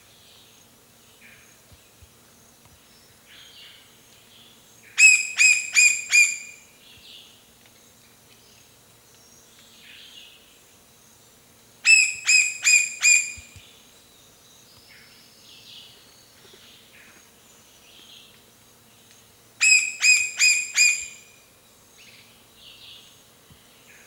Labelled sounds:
Ochre-backed Woodpecker (Celeus ochraceus)
- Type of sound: song